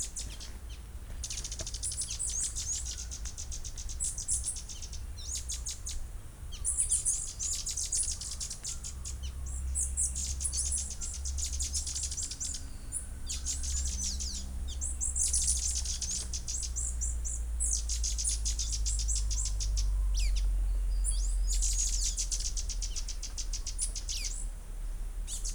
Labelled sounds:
White-shouldered Tanager (Loriotus luctuosus)
- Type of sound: call
- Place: Pipeline Road, Soberania National Park, Panama
- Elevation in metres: 70
- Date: 2016-12-13 06:30
- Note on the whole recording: A group of about 8 White-shouldered Tanagers was calling and fussing about 2 to 3 m high in brush right along the trail. I was within 2 to 5 m of these birds during the recording. (I cut out a few seconds of voices starting at 0:35.)